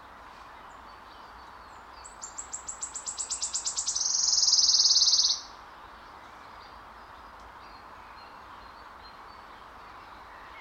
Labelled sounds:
Wood Warbler (Phylloscopus sibilatrix)
- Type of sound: song